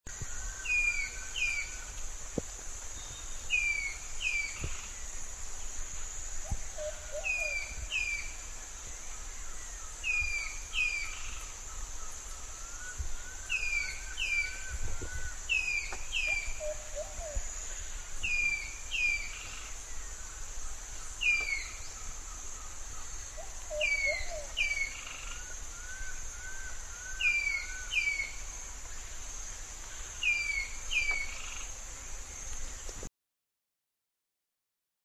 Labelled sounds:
Eastern Woodhaunter (Automolus subulatus)
- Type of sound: call
- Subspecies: subulatus
- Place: Gareno Lodge, 80km east of Tena, Napo, Ecuador
- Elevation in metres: 400
- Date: 2007-07-03 8:55
- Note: Probably nest-building as the bill was dirty